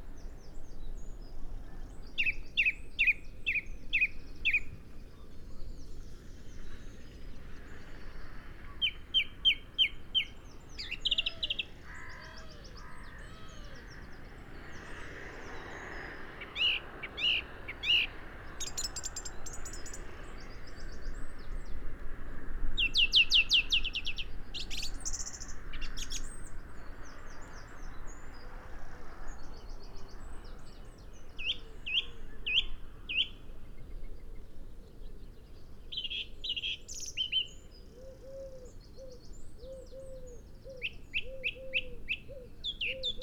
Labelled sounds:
Song Thrush (Turdus philomelos)
- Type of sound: song